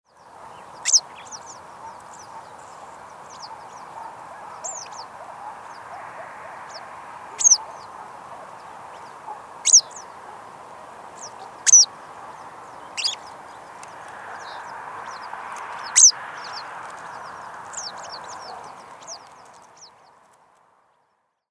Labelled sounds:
Western Yellow Wagtail (Motacilla flava)
- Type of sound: call, flight call
- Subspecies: flava
- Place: Gmina Baranów (near Baranów), powiat grodziski, Mazowieckie, Poland
- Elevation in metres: 90
- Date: 2021-08-22 08:00